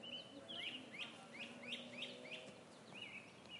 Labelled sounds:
Great Crested Flycatcher (Myiarchus crinitus)
- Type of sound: call, song
- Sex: male
- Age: adult
- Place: Delta Park, Colchester, Chittenden County, Vermont, United States
- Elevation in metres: 30
- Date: 2019-05-20 12:20
- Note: The recording was modified to remove extraneous noise, people talking, etc, as much as possible. The habitat was an open forested area near some suburbs and a road. There's a grassy field overlooking Lake Champlain. Additionally, a bike path goes through a riparian forest with typical Vermont plants such as cottonwoods, maples, buckthorn, sumac, ferns, etc. I decided to mark this as both "song" and "call" since I've heard conflicting things on whether or not flycatchers have songs, properly speaking. I'm not sure if we saw this particular individual, though I don't believe we did. I definitely didn't, though. I know we saw at least one other individual along the path, though, and heard some others. Check out this eBird list for more info on that particular trip. The weather was cloudy, as I recall, but otherwise the trip was an unremarkable midday May outing